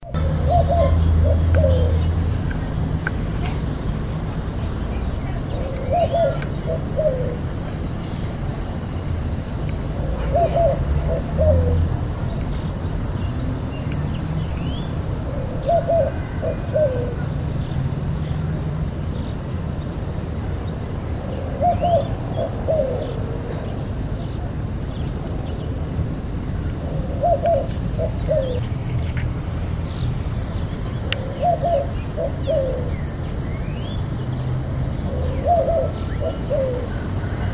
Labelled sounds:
White-winged Dove (Zenaida asiatica)
- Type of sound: song
- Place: San Salvador, El Salvador
- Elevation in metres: 750
- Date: 2013-02-16 08:00